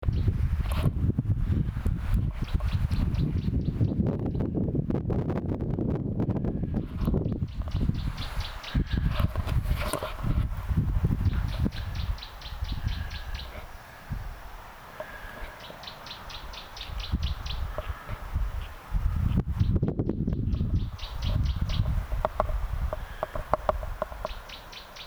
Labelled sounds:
Green-backed Camaroptera (Camaroptera brachyura)
- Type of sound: call
- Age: adult
- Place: Hwiti Mountain, Haernertsburg, Limpopo, South Africa
- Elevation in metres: 1800
- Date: 2019-12-09 08:00